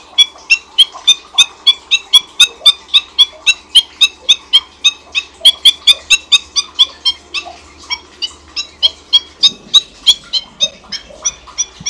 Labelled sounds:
Black-winged Stilt (Himantopus himantopus)
- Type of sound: alarm call